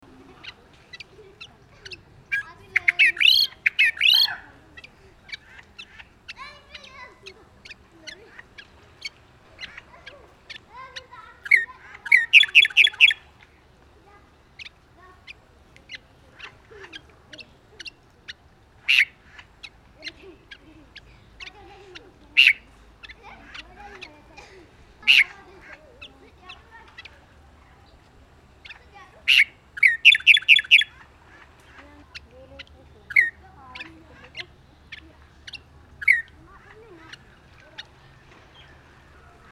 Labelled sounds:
Lesser Swamp Warbler (Acrocephalus gracilirostris)
- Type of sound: song
- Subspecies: parvus
- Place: Lake Ziway, Ethiopia
- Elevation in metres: 1600
- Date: 2014-12-27 15:00